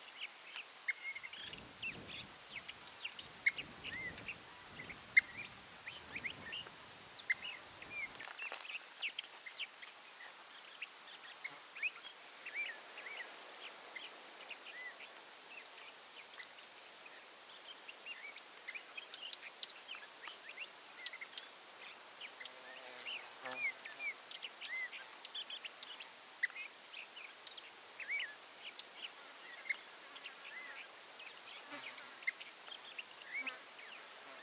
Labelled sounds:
LeConte's Thrasher (Toxostoma lecontei)
- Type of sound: song
- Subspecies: lecontei
- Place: Punta Estrella, Baja California, Mexico
- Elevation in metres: 0
- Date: 2008-05-08
- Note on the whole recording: filtered and amplified some and it is still mediocre; thrasher behind the flycatcher